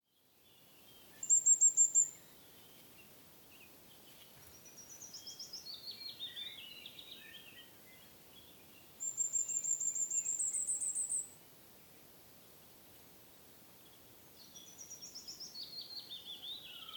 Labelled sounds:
Common Firecrest (Regulus ignicapilla)
- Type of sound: song
- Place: Nordvik, Bergen, Vestland, Norway
- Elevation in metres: 50
- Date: 2021-05-14 21:00